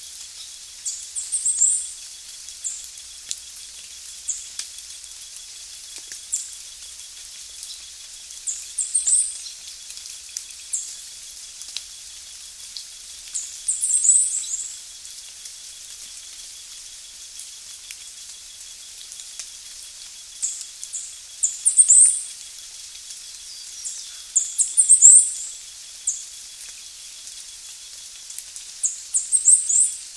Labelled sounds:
Brown Tanager (Orchesticus abeillei)
- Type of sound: song
- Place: Campina Grande do Sul, Parana, Brazil
- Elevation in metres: 900
- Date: 2013-10-02 11:00